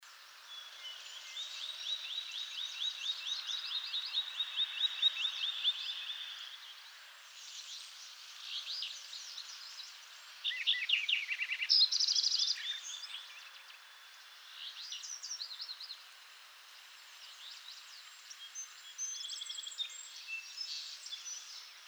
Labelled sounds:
Spotted Sandpiper (Actitis macularius)
- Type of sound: call, ringing call series
- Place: Swan Lake Provincial Park, British Columbia, Canada
- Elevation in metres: 750
- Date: 2014-06-14 05:30